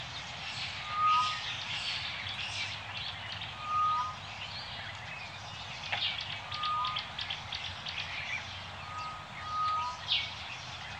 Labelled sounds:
Tropical Boubou (Laniarius major)
- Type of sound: duet, song
- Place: Masai Lodge Nairobi, Kenya
- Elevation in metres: 500
- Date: 2011-11-24 07:00
- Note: H4n Røde Videomic